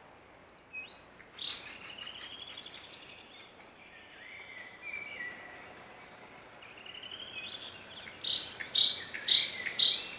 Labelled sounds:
Thrush Nightingale (Luscinia luscinia)
- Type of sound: song